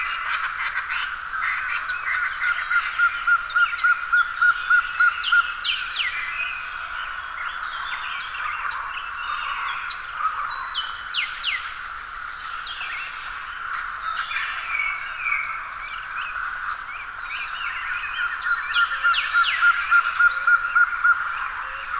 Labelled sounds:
Gartered Trogon (Trogon caligatus)
- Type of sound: song
- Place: Uxpanapa road, Vera Cruz, Mexico
- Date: 2001-03-18 06:45
- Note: ID certainty 90%. (Archiv. tape 124 side A track 3 seq. D)